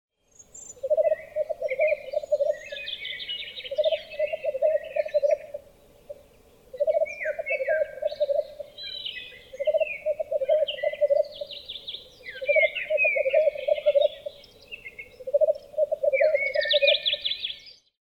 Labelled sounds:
Black Grouse (Lyrurus tetrix)
- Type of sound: song
- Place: Vänge-Östfora, Uppland, Sweden
- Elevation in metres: 50
- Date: 2010-04-11
- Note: Same bird as XC83609